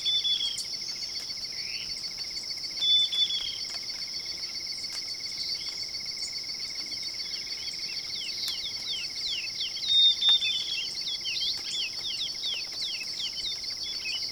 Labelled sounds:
Southern Beardless Tyrannulet (Camptostoma obsoletum)
- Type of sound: song